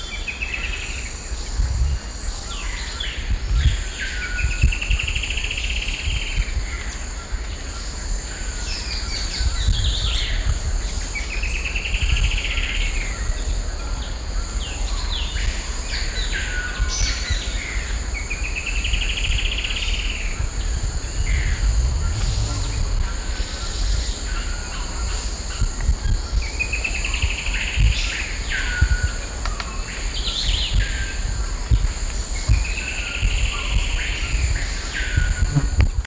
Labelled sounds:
Pygmy Antwren (Myrmotherula brachyura)
- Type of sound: song